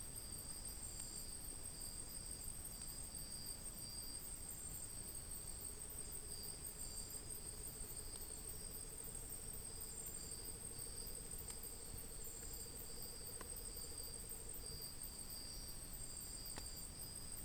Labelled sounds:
Marbled Frogmouth (Podargus ocellatus)
- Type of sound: call